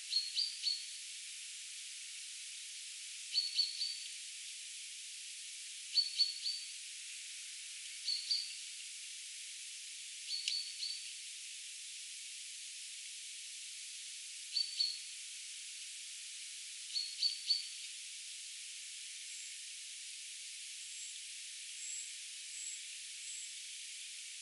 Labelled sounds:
Common Chaffinch (Fringilla coelebs)
- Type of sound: 'pink'